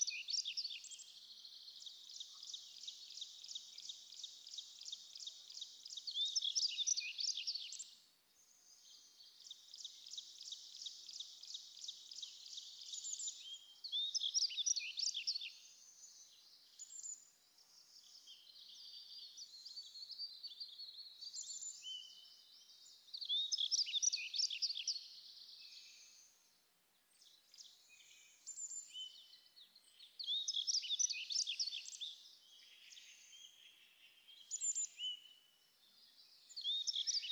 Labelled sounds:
Yellow-throated Bunting (Emberiza elegans)
- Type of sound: song